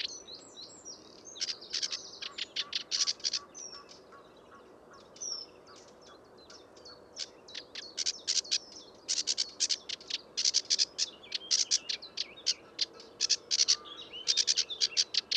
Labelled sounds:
Sedge Warbler (Acrocephalus schoenobaenus)
- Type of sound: song